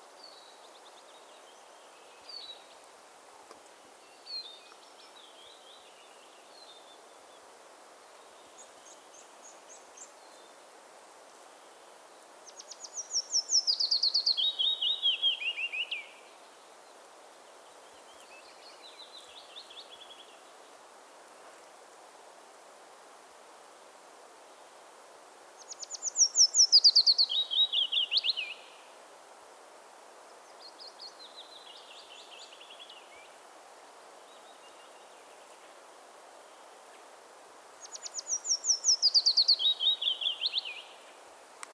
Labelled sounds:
Willow Warbler (Phylloscopus trochilus)
- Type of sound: song